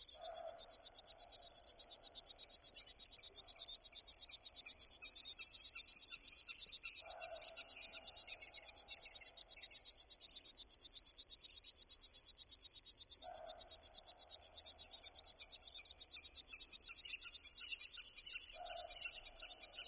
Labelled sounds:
River Warbler (Locustella fluviatilis)
- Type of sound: song